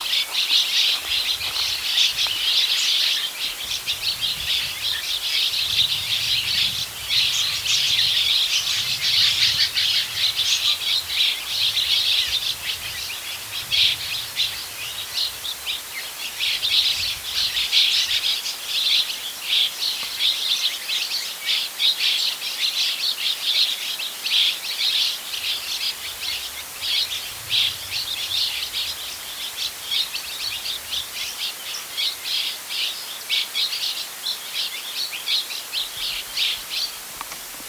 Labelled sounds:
American Cliff Swallow (Petrochelidon pyrrhonota)
- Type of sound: call
- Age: adult
- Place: Pleasant Valley CG, Inyo County, California, United States
- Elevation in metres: 1300
- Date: 2022-06-22 09:00
- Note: Nest Site Sounds, Audio-Technica ATR 6550 Tascam DR-05 Audacity